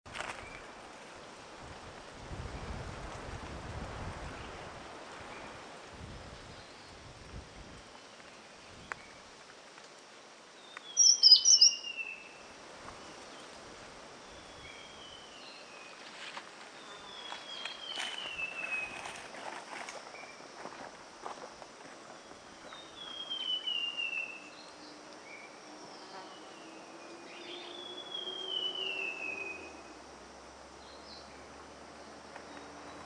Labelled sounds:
Chestnut-headed Tesia (Cettia castaneocoronata)
- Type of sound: song
- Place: Mindat, Chin State, Myanmar
- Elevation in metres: 2500
- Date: 2018-04-04 09:00